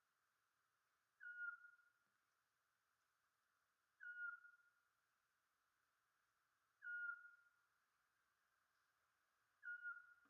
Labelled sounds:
Eurasian Scops Owl (Otus scops)
- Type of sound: song
- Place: Baix Camp (near Riudecols), Tarragona, Catalunya, Spain
- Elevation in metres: 320
- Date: 2018-04-09 10:00
- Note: Song of a female